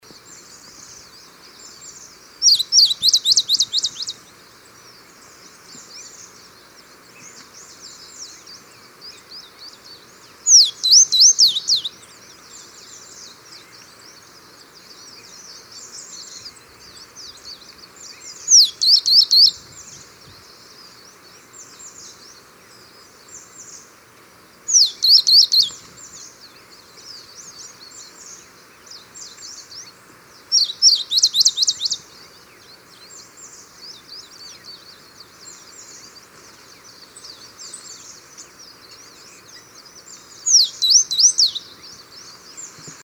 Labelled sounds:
Yellow-breasted Brushfinch (Atlapetes latinuchus)
- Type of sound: song
- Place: Zamora-Chinchipe: Quebrada Calderón, upper Río Isimanchi, Cordillera Las Lagunillas, Ecuador
- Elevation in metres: 3050
- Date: 1992-11-13 05:55